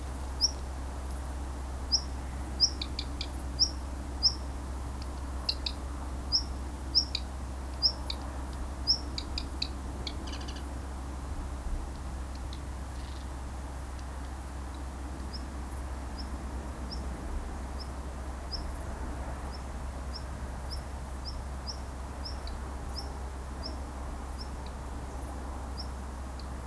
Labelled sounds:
Black Redstart (Phoenicurus ochruros)
- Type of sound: call
- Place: Aichtal nocmig, Stuttgart, Baden-Württemberg, Germany
- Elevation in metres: 380
- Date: 2023-08-07 20:00